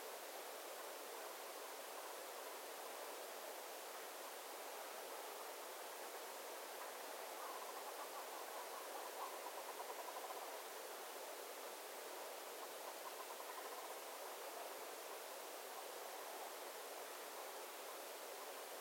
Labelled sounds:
Willow Ptarmigan (Lagopus lagopus)
- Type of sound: song